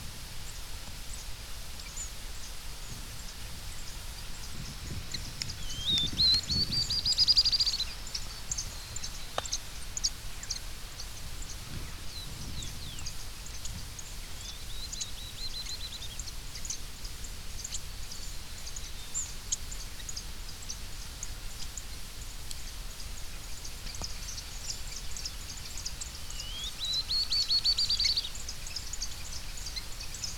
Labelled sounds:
Itatiaia Spinetail (Asthenes moreirae)
- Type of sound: ID certainty 100%. (Archiv. tape 328 side B track 11 seq. A)